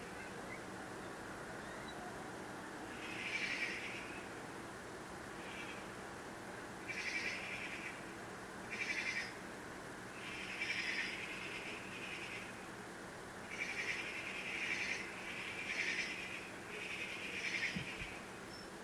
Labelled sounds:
Eurasian Magpie (Pica pica)